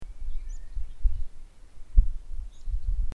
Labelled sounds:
Meadow Pipit (Anthus pratensis)
- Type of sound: flight call
- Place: Horseshoe Close (near Virkie), Shetland Islands, Scotland, United Kingdom
- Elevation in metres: 30
- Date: 2020-04-29 11:30
- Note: Calls from bird flying over